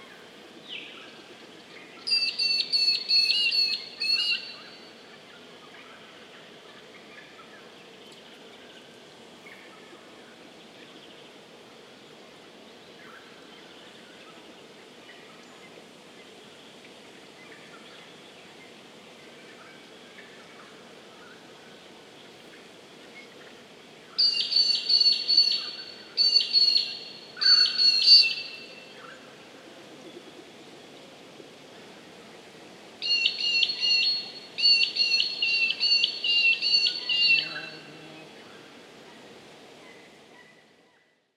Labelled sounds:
Magpie-lark (Grallina cyanoleuca)
- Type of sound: song